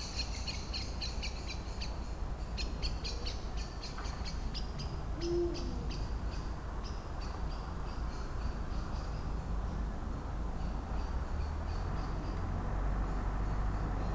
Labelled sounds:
Eurasian Eagle-Owl (Bubo bubo)
- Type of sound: song